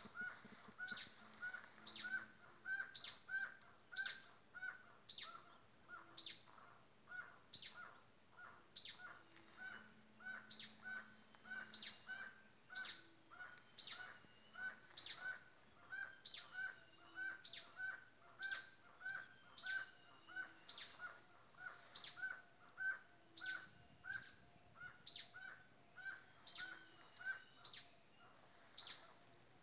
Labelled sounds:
Crimson-rumped Toucanet (Aulacorhynchus haematopygus)
- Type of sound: song